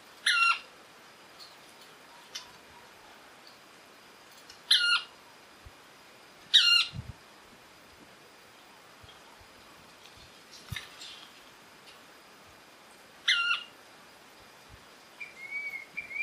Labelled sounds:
Narrow-billed Woodcreeper (Lepidocolaptes angustirostris)